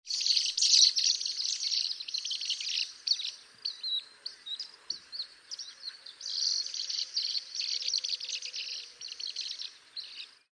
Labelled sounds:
Pied Kingfisher (Ceryle rudis)
- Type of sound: call
- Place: Mopani area, Kruger National Park, Limpopo, South Africa
- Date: 2013-02-09 18:00